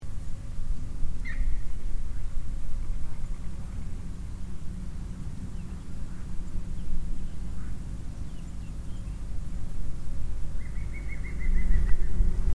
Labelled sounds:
European Green Woodpecker (Picus viridis)
- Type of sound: call
- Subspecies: karelini
- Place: Casalalta, Provincia di Perugia, Umbria, Italy
- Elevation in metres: 300
- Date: 2020-01-13 14:30
- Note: There were two birds calling from different, nearby sites, but this recording only includes voices from one of them